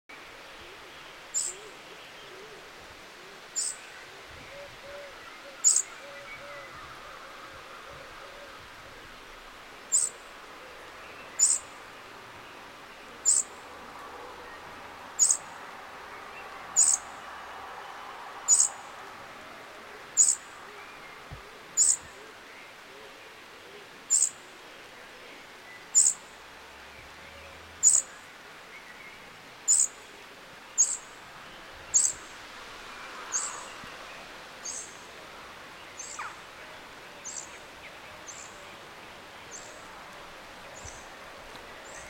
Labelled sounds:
Common Cuckoo (Cuculus canorus)
- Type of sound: begging call
- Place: Sandwich, Kent, England, United Kingdom
- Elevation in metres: 0
- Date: 2015-07-19 07:00
- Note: Flying juvenile. Reed warbler host species